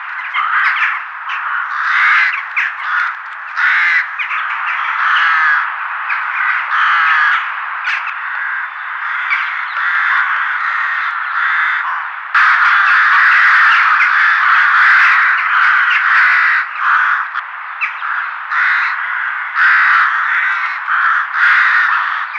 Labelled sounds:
Rook (Corvus frugilegus)
- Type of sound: alarm call, call, flight call, several thousands roosting at dusk
- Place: Nancy, Meurthe-et-Moselle, Grand Est, France
- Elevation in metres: 200
- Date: 2017-02-06 18:00